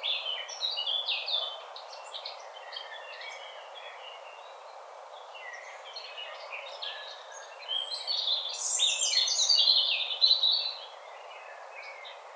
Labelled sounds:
European Robin (Erithacus rubecula)
- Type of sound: song